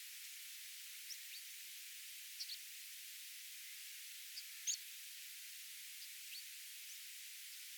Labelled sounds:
Yellowhammer (Emberiza citrinella)
- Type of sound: aberrant, flight call, song
- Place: Kalmthout, Antwerpen, Vlaanderen, Belgium
- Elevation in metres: 30
- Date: 2018-11-01 00:00